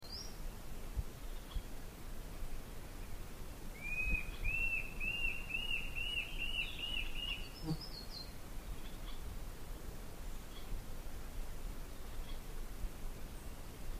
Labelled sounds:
Tufted Antshrike (Mackenziaena severa)
- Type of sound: song
- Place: Barra do Monte Alegre, Chapecó, Santa Catarina, Brazil
- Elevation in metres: 385
- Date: 2008-09-30